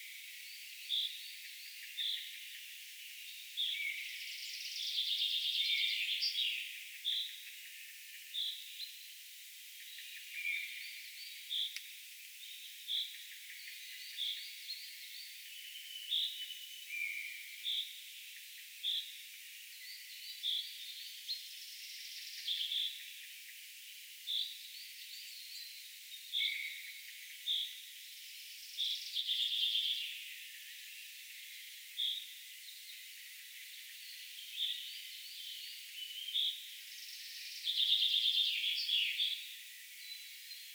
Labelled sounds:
Common Chaffinch (Fringilla coelebs)